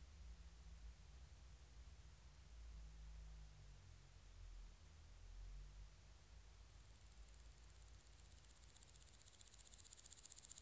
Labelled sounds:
Woodland Grasshopper (Omocestus rufipes)